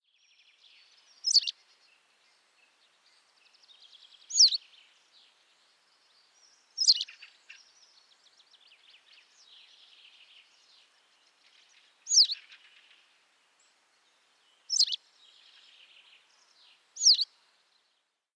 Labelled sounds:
White Wagtail (Motacilla alba)
- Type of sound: call
- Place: Meegomäe, Võru Parish, Võru maakond, Estonia
- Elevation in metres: 110
- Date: 2022-04-23 07:30